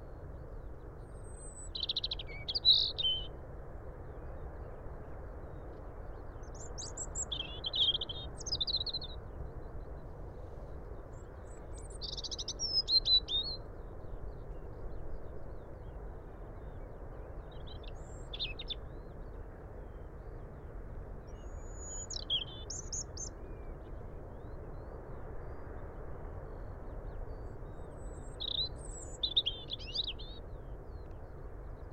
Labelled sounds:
European Robin (Erithacus rubecula)